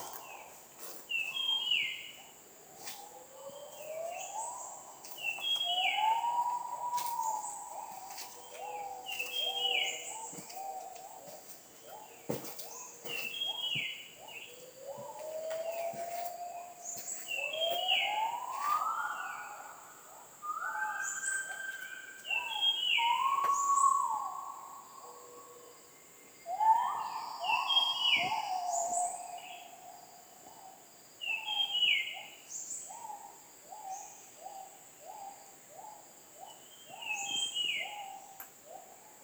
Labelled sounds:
Puff-throated Babbler (Pellorneum ruficeps)
- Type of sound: song
- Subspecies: acrum
- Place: Khao Sok National Park, Surat Thani, Thailand
- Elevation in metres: 80
- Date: 2024-03-07 07:30